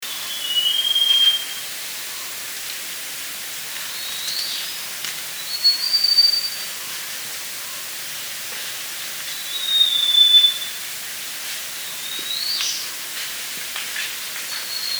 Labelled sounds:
Mountain Tailorbird (Phyllergates cucullatus)
- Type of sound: song
- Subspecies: cucullatus
- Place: Mount Kerinci, West Sumatra, Sumatra, Indonesia
- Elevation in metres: 2100
- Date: 2016-07-04 09:24